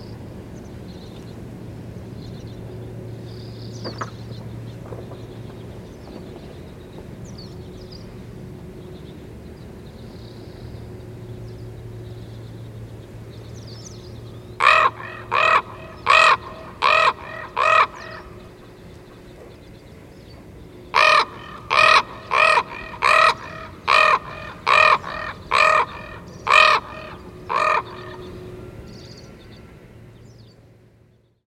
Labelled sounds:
Northern Raven (Corvus corax)